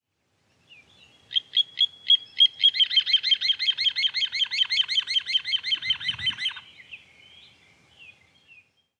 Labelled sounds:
Little Ringed Plover (Charadrius dubius)
- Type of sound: call
- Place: Kåddis, Umeå, Västerbottens län, Sweden
- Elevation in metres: 60
- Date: 2023-06-25 06:00